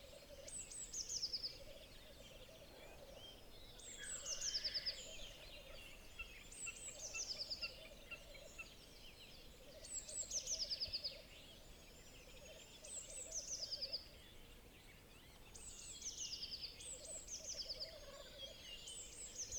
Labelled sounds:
Black Grouse (Lyrurus tetrix)
- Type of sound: song